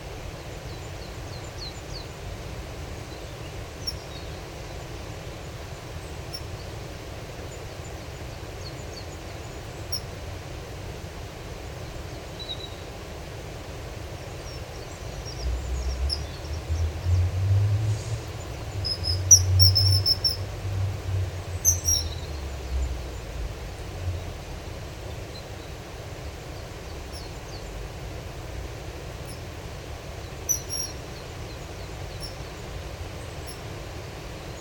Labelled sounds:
Common Kingfisher (Alcedo atthis)